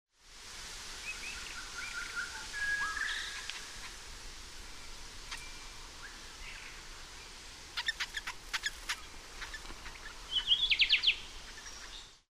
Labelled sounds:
White-browed Babbler (Pomatostomus superciliosus)
- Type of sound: call
- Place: One Eye State Forest, Heathcote, Victoria, Australia
- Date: 2023-10-15 14:00